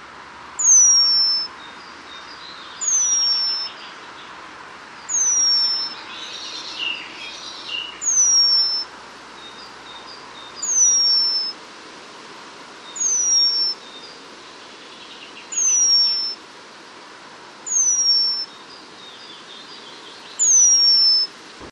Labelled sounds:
Eurasian Penduline Tit (Remiz pendulinus)
- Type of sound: Call